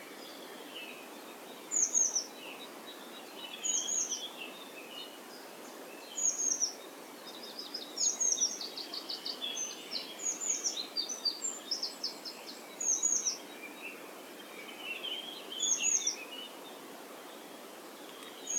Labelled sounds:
Eurasian Blue Tit (Cyanistes caeruleus)